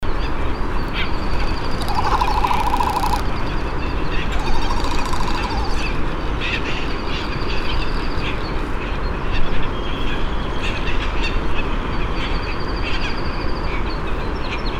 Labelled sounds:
Great Frigatebird (Fregata minor)
- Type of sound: call, flight call
- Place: Sand Island Midway Atoll, United States
- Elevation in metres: 10
- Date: 2012-03-15 14:15